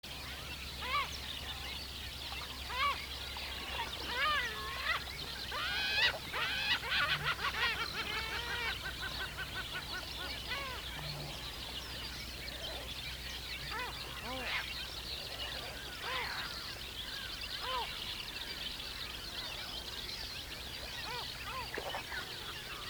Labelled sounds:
Caspian Gull (Larus cachinnans)
- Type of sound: call, song
- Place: Priyutnoye, Priyutnenskiy rayon, Respublika Kalmykiya, Russian Federation
- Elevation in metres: 20
- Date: 2017-04-14 06:00